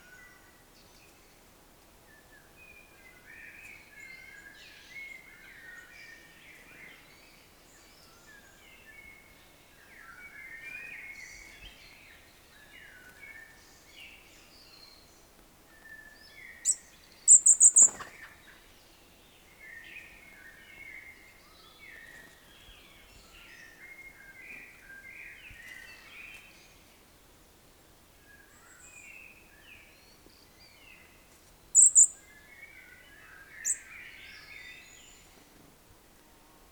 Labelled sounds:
Goldcrest (Regulus regulus)
- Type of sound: call